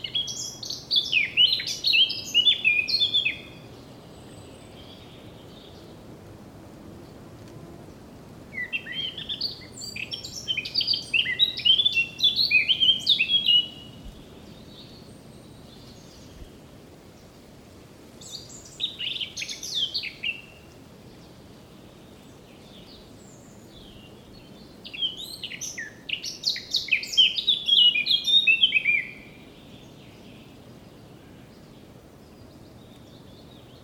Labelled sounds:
Eurasian Blackcap (Sylvia atricapilla)
- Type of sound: song